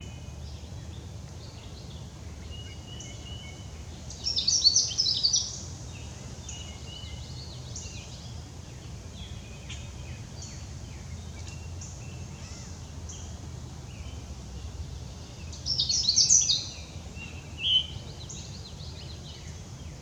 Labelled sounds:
Canada Warbler (Cardellina canadensis)
- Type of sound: song
- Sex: male
- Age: adult
- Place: Millbury, Worcester County, Massachusetts, United States
- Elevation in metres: 150
- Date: 2020-05-26 08:30
- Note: Believe this to be the same bird I recorded the previous day as it was in the same area